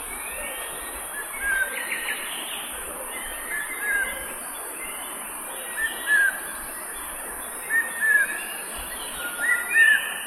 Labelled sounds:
Dark Hawk-Cuckoo (Hierococcyx bocki)
- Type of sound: song
- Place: Tapan Road, West Sumatra, Sumatra, Indonesia
- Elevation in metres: 1100
- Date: 2015-03-02 07:00